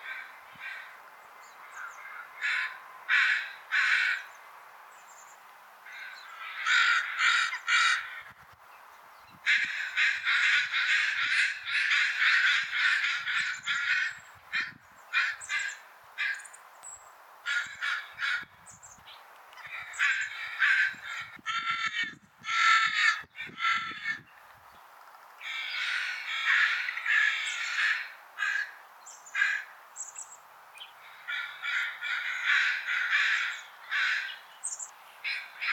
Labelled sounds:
American Crow (Corvus brachyrhynchos)
- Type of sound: call